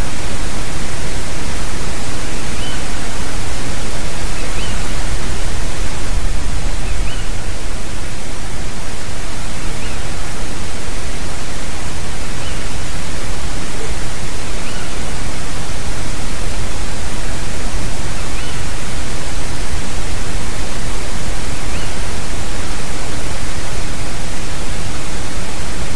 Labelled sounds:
Tawny Owl (Strix aluco)